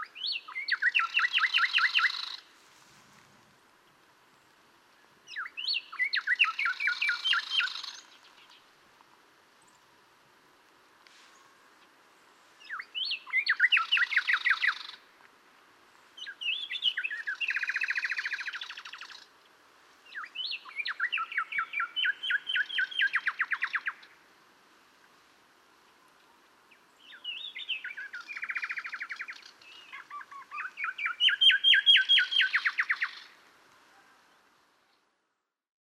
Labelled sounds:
Abyssinian Catbird (Sylvia galinieri)
- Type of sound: song